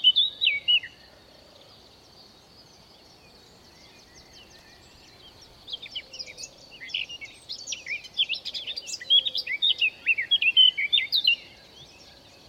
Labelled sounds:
Eurasian Blackcap (Sylvia atricapilla)
- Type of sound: song